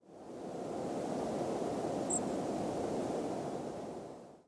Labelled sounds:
Goldcrest (Regulus regulus)
- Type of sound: nocturnal flight call
- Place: Tarnos, Landes, Nouvelle-Aquitaine, France
- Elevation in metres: 40
- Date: 2020-03-15 02:11